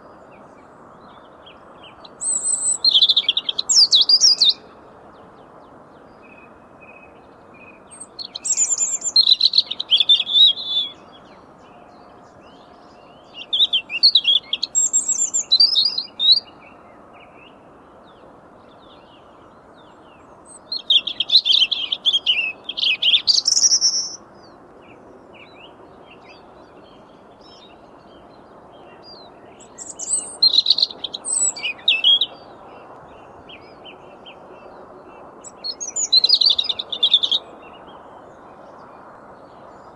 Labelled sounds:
European Robin (Erithacus rubecula)
- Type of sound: song